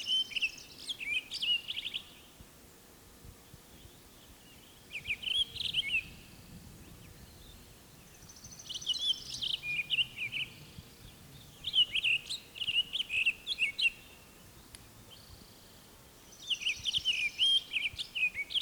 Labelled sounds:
Townsend's Solitaire (Myadestes townsendi)
- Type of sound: song